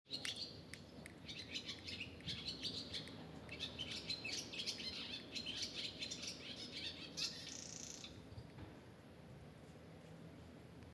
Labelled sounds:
Barn Swallow (Hirundo rustica)
- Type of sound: song
- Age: adult
- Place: Drapia (near Caria), Provincia di Vibo Valentia, Calabria, Italy
- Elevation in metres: 440
- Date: 2023-05-06 19:23